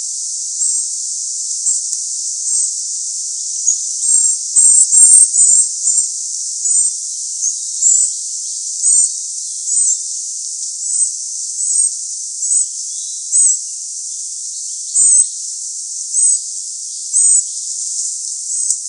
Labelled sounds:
Red-faced Crimsonwing (Cryptospiza reichenovii)